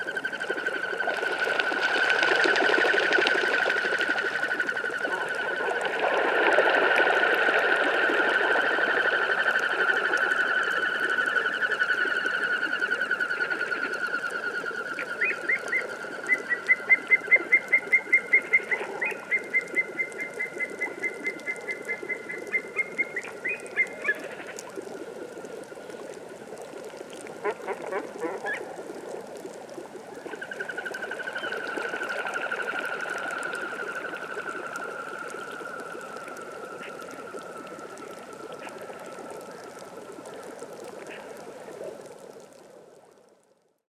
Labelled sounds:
Common Goldeneye (Bucephala clangula)
- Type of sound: song